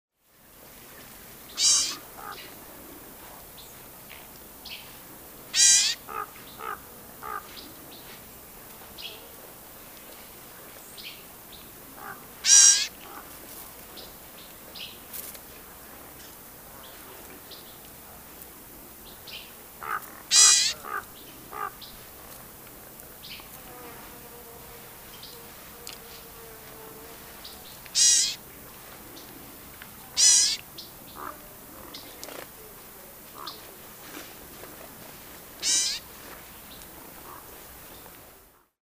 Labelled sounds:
Black-capped Gnatcatcher (Polioptila nigriceps)
- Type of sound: call
- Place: Patagonia Lake SP, Santa Cruz County, Arizona, United States
- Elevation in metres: 1200
- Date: 2016-12-27 12:08